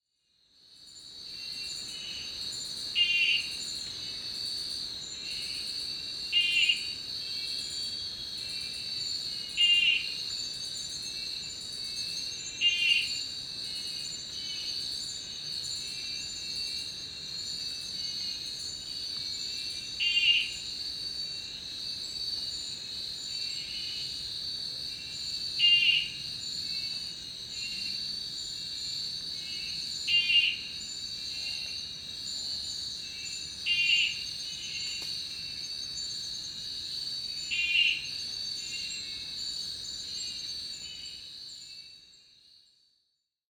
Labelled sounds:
Ornate Frog (Cophixalus ornatus)
- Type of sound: advertisement call
- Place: Kuranda, Mareeba Shire, Queensland, Australia
- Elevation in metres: 360
- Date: 2013-11-13 20:00